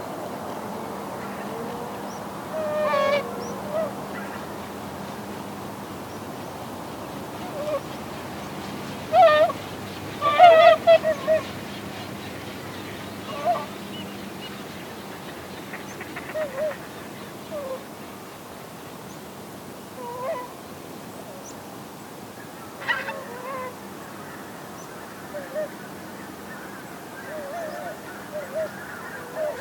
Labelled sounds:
Tundra Swan (Cygnus columbianus)